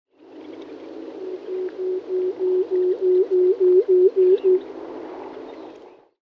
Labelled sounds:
Pectoral Sandpiper (Calidris melanotos)
- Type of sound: song
- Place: Barrow, North Slope, Alaska, United States
- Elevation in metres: 0
- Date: 2016-06-11 13:00
- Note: Booming